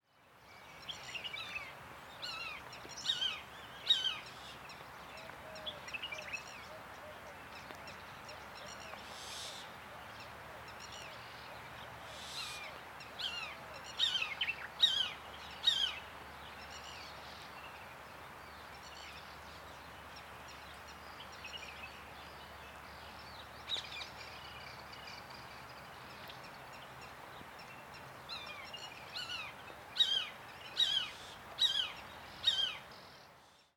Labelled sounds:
Shikra (Accipiter badius)
- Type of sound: call
- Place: Emirates Palace, Abu Dhabi, United Arab Emirates
- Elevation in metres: 0
- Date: 2021-04-29 17:30
- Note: Calls from an unseen bird, calling prior to dusk, hidden in dense, tall Conocarpus trees. High pass filter (1000Hz / 6db applied)